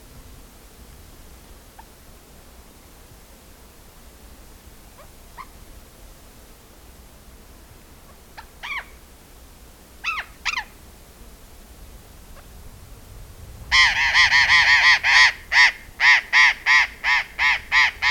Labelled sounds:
Burrowing Parrot (Cyanoliseus patagonus)
- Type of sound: call